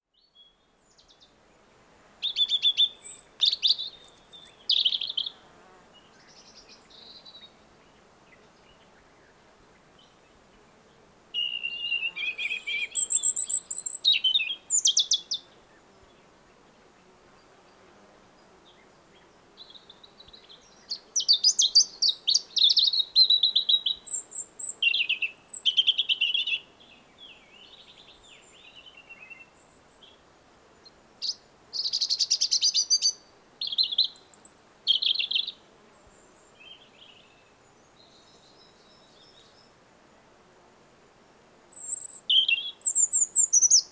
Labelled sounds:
European Robin (Erithacus rubecula)
- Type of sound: song
- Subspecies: witherbyi
- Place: Ain Draham, Jendouba, Tunisia
- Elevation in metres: 650
- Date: 2015-05-13 11:00